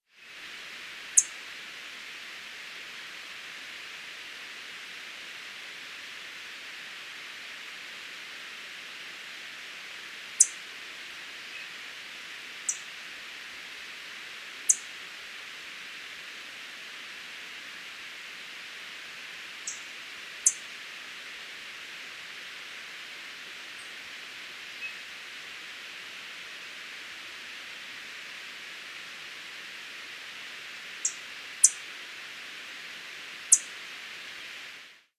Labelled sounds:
Slate-throated Whitestart (Myioborus miniatus)